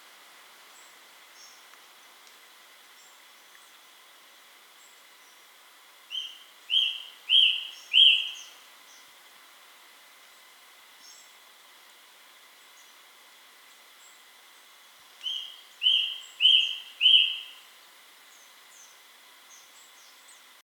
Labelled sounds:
Rusty-breasted Cuckoo (Cacomantis sepulcralis)
- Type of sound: song